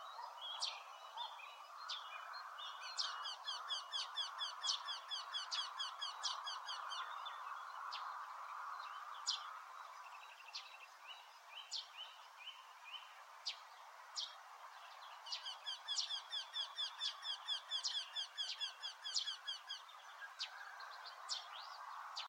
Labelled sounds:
Eurasian Wryneck (Jynx torquilla)
- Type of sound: song